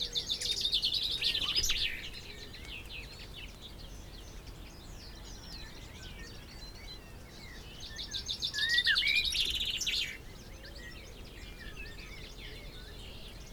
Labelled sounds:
Common Chaffinch (Fringilla coelebs)
- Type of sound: song